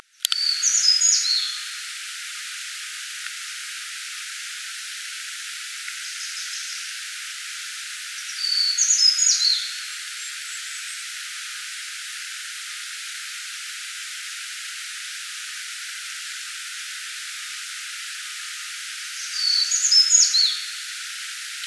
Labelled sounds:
Hermit Warbler (Setophaga occidentalis)
- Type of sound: song
- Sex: male
- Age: adult
- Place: Dora Ridge Road, Dora, Coos County, Oregon, United States
- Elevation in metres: 190
- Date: 2020-05-06
- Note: Recorded with Nikon D3400 DSLR as video. Edited with Audacity & Raven Lite software